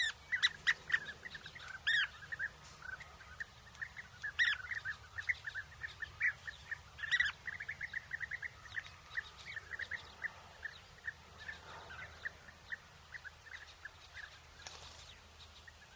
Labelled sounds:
European Bee-eater (Merops apiaster)